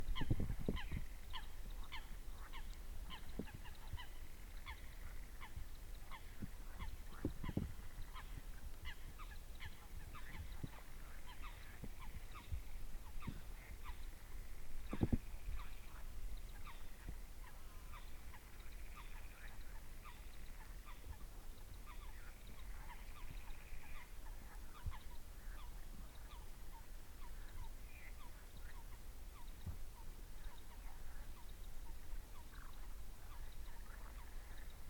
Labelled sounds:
Eurasian Coot (Fulica atra)
- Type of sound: call
- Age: adult
- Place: Arrondissement d'Abbeville (near Ponthoile), Somme, Hauts-de-France, France
- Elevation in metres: 0
- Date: 2021-06-26 00:55